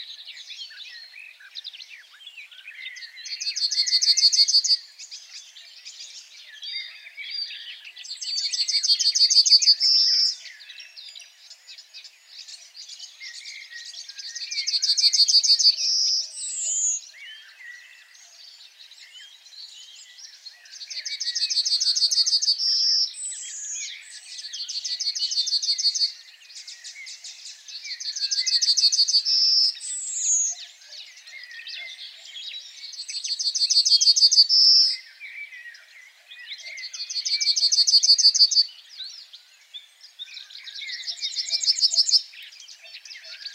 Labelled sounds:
Yellowhammer (Emberiza citrinella)
- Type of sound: song